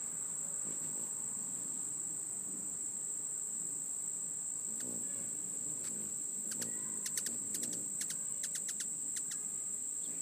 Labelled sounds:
Ruby-throated Hummingbird (Archilochus colubris)
- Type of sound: call